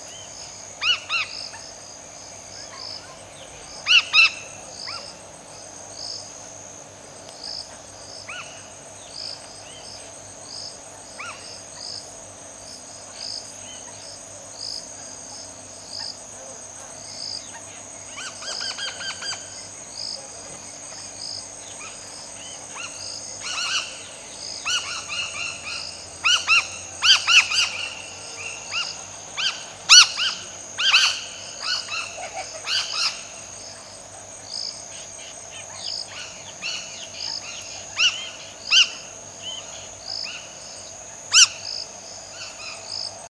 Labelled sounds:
Southern White-crowned Shrike (Eurocephalus anguitimens)
- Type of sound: call